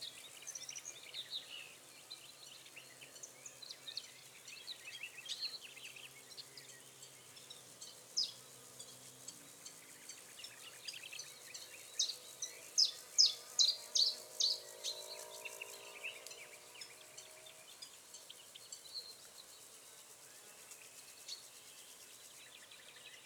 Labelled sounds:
Common Chiffchaff (Phylloscopus collybita)
- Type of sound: song